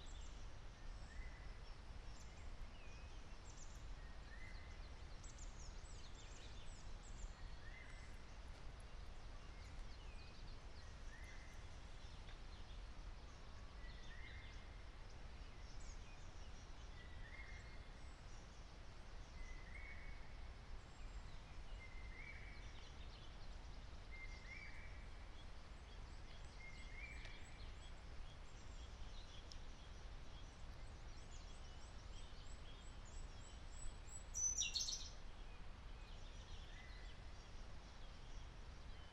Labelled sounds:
Indian Blue Robin (Larvivora brunnea)
- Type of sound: song